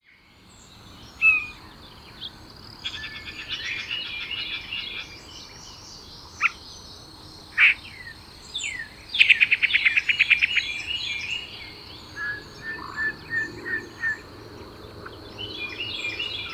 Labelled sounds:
Yellow-breasted Chat (Icteria virens)
- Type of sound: call, song
- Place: Unknown wooded park, Nashville, Tennessee, United States
- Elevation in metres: 150
- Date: 1999-04-25